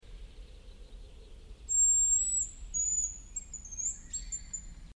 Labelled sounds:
Hazel Grouse (Tetrastes bonasia)
- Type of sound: song
- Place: Augustów Forest, Poland
- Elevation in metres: 140
- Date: 2013-04-19 13:00